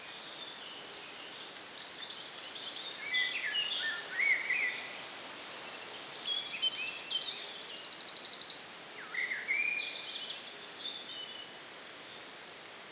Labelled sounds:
Wood Warbler (Phylloscopus sibilatrix)
- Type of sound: song